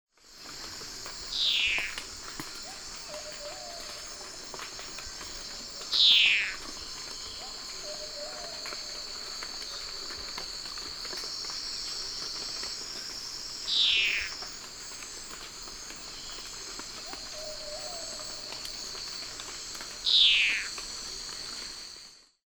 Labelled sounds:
White-crowned Manakin (Pseudopipra pipra)
- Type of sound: Song
- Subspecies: discolor
- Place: Yasuní Research Station, Parque Nacional Yasuní, Orellana, Ecuador
- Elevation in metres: 280
- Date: 2011-01-12 8:15